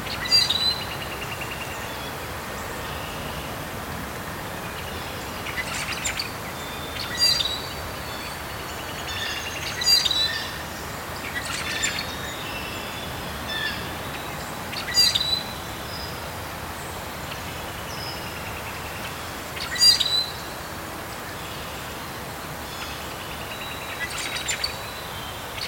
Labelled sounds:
Rusty Blackbird (Euphagus carolinus)
- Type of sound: song